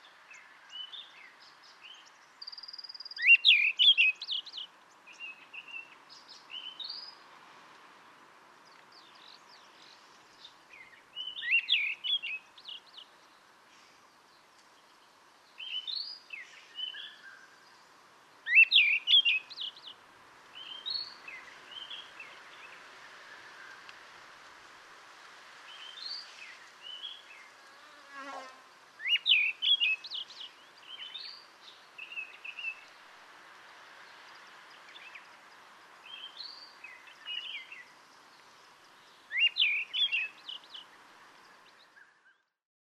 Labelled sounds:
Kurrichane Thrush (Turdus libonyana)
- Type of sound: song